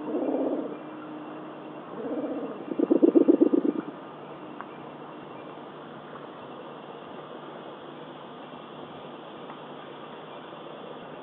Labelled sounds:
Tawny-browed Owl (Pulsatrix koeniswaldiana)
- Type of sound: song